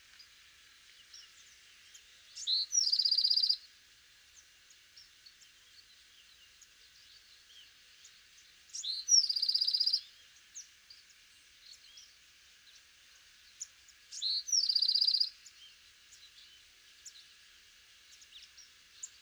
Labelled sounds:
Bewick's Wren (Thryomanes bewickii)
- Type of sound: song